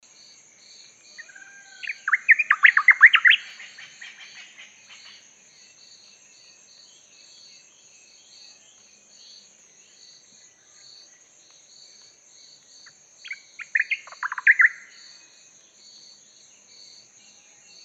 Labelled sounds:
Eastern Nicator (Nicator gularis)
- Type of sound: song
- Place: Gwabi River Lodge, Chirundu, Southern Province, Zambia
- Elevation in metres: 400
- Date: 2021-12-22